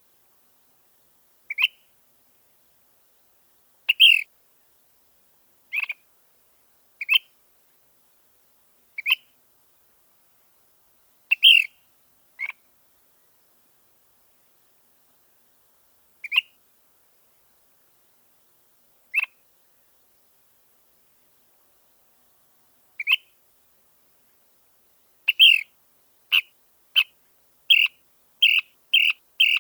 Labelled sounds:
Ash-throated Flycatcher (Myiarchus cinerascens)
- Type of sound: call